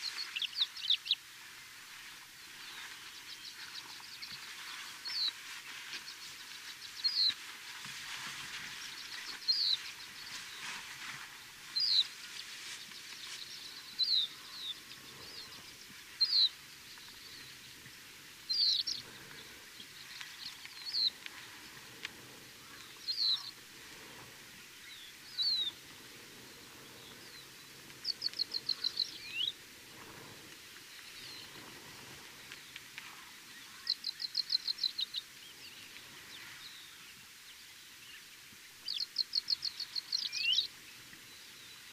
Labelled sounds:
Red-capped Lark (Calandrella cinerea)